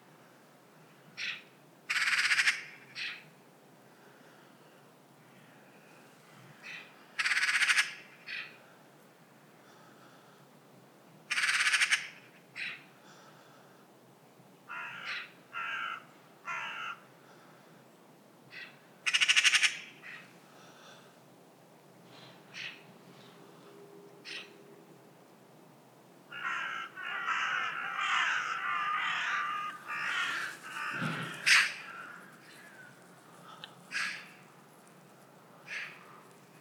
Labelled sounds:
Eurasian Magpie (Pica pica)
- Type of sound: call